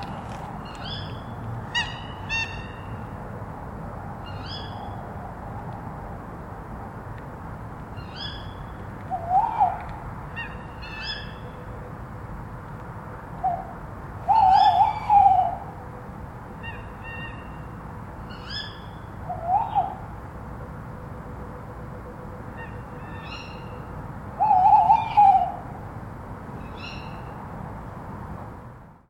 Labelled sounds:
Tawny Owl (Strix aluco)
- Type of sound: call